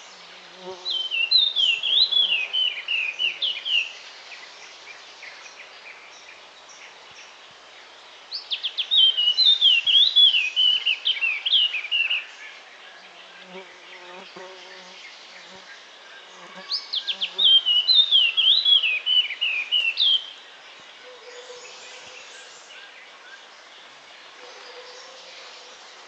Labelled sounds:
Kikuyu White-eye (Zosterops kikuyuensis)
- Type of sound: song